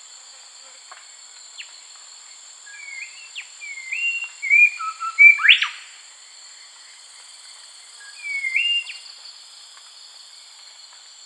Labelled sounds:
Mangrove Whistler (Pachycephala cinerea)
- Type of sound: call, song
- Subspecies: cinerea
- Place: Teupah Selatan, Kabupaten Simeulue, Aceh, Indonesia
- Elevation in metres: 60
- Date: 2019-08-31 09:21